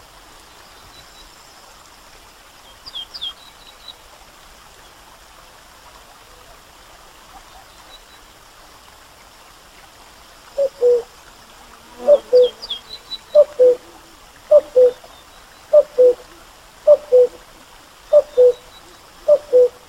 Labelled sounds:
Common Cuckoo (Cuculus canorus)
- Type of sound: song